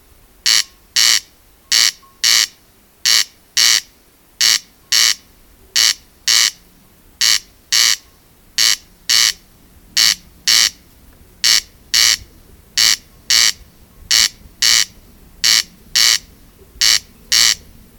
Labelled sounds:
Corn Crake (Crex crex)
- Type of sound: song